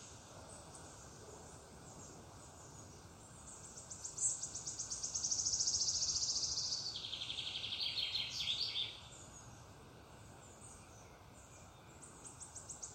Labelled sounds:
Wood Warbler (Phylloscopus sibilatrix)
- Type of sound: song